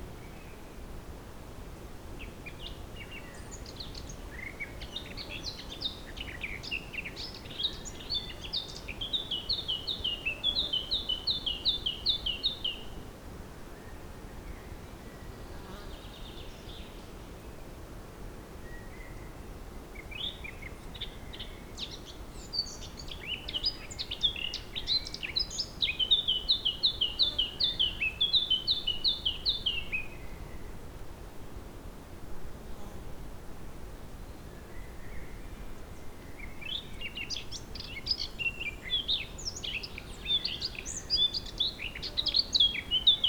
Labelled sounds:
Eurasian Blackcap (Sylvia atricapilla)
- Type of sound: song